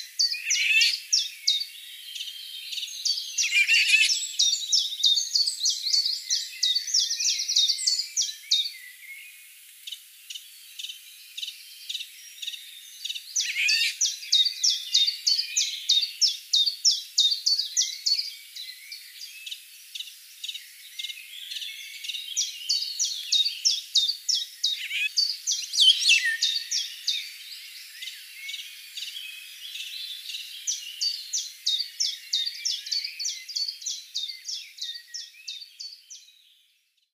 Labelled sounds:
Eurasian Golden Oriole (Oriolus oriolus)